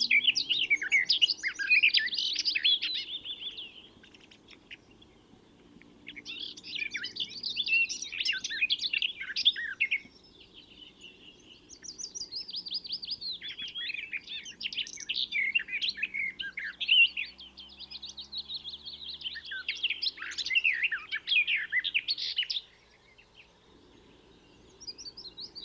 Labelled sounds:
Garden Warbler (Sylvia borin)
- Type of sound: song